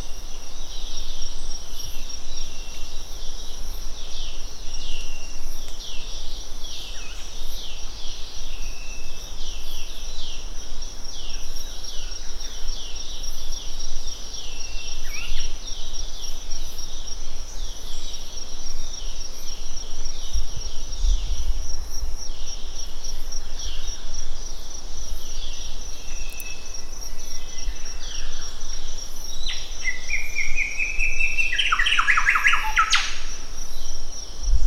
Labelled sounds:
Oriole Whistler (Pachycephala orioloides)
- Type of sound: call